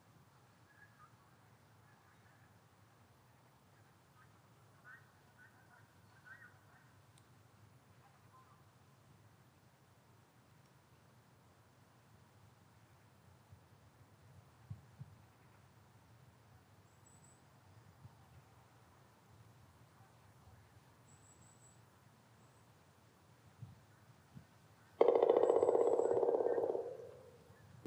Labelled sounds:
Black Woodpecker (Dryocopus martius)
- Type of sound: drumming